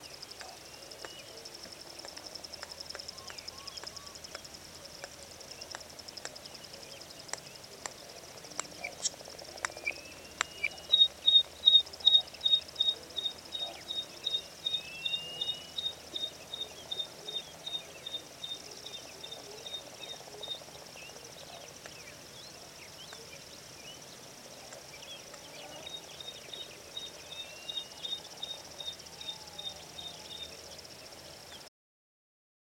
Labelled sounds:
Desert Cisticola (Cisticola aridulus)
- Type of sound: flight call
- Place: Emthanjeni Local Municipality (near Hanover Road), Bo-Karoo, Northern Cape, South Africa
- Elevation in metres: 1300
- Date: 2020-10-17 07:30